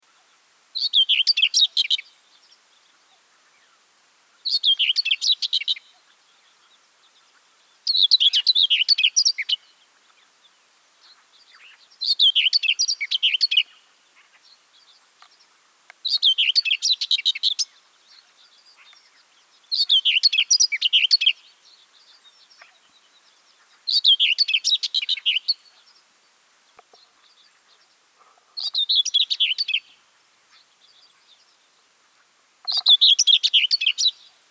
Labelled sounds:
Common Whitethroat (Curruca communis)
- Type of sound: song, song flight and song from perched
- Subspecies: rubicola
- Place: Khustain Nuruu National Park, Argalant, Töv, Mongolia
- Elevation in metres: 1600
- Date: 2017-06-05 04:41